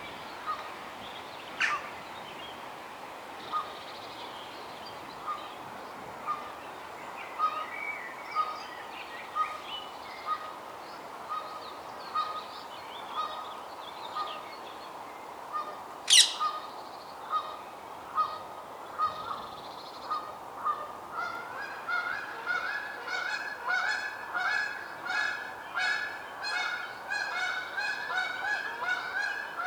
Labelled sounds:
Rose-ringed Parakeet (Psittacula krameri)
- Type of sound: call